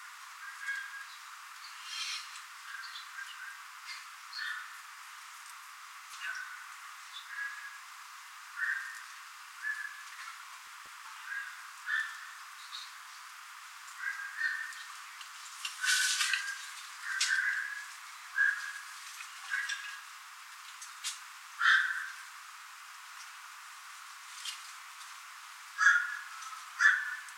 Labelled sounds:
Black-crowned Night Heron (Nycticorax nycticorax)
- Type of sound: flight call, nocturnal flight call
- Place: tuin Guus, Laplacestraat Amsterdam, Netherlands
- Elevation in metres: 0
- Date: 2019-09-18 20:40